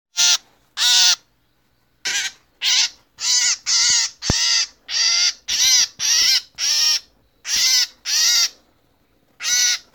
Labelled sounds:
Icterine Warbler (Hippolais icterina)
- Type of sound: call
- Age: juvenile
- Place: Wassenaar, Wassenaar, Zuid-Holland, Netherlands
- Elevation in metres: 10
- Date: 2018-07-07 06:51
- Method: field recording, in the hand
- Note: Fully grown 1 cy on migration at ringing station